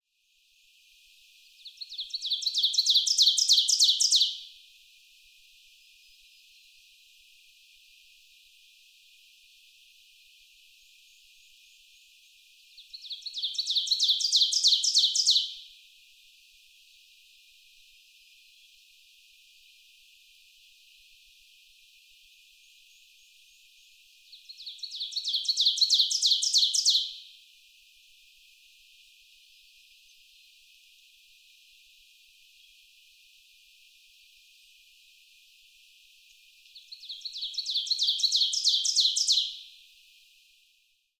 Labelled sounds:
Ovenbird (Seiurus aurocapilla)
- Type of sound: song
- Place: Rivière Éternité, Saguenay, Quebec, Canada
- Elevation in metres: 15
- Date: 2007-05-22 06:00